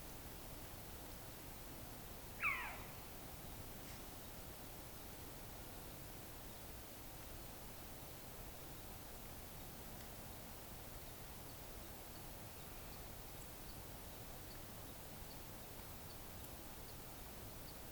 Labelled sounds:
Australian Owlet-nightjar (Aegotheles cristatus)
- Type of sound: call